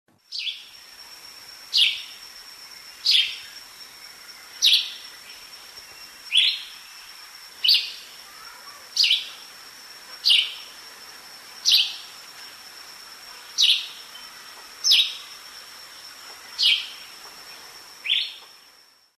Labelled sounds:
Yellow-green Vireo (Vireo flavoviridis)
- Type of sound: song
- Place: Inter. del Bosque, Nicaragua
- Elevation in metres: 500